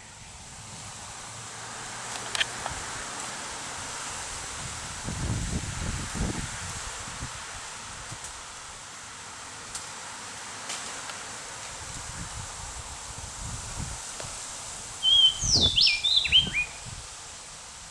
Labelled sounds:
Spot-breasted Wren (Pheugopedius maculipectus)
- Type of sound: song